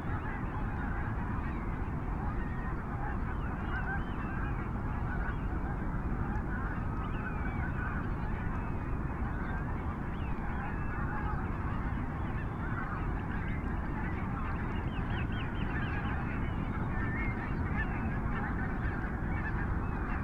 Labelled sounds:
Pink-footed Goose (Anser brachyrhynchus)